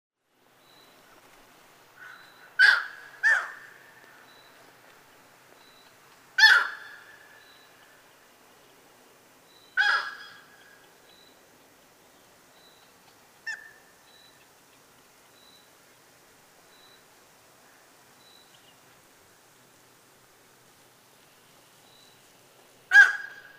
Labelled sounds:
Yellow-crowned Night Heron (Nyctanassa violacea)
- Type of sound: call
- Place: Imperial Beach Sports Park, San Diego County, California, United States
- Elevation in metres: 10
- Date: 2019-07-14 07:01
- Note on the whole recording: all of the loudest calls are adult except second loud call which is immature, the other calls are immature